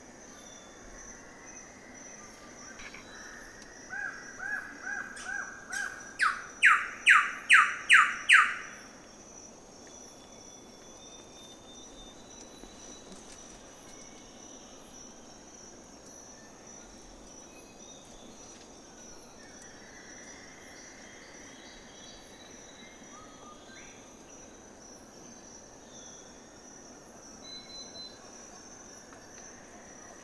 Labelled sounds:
Wilson's Bird-of-paradise (Diphyllodes respublica)
- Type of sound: song